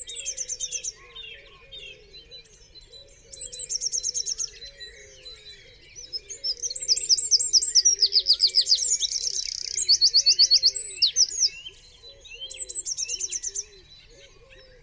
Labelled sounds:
Eurasian Wren (Troglodytes troglodytes)
- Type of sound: song